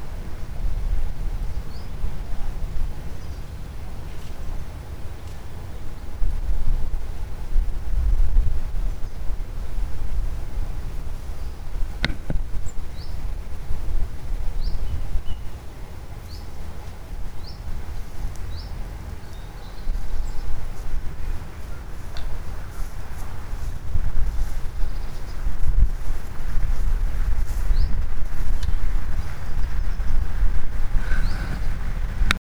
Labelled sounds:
Common Chiffchaff (Phylloscopus collybita)
- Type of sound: call